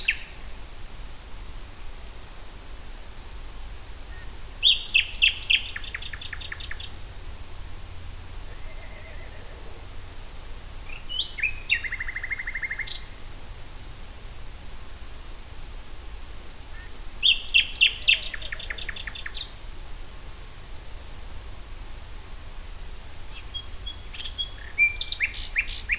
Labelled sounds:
Common Nightingale (Luscinia megarhynchos)
- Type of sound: song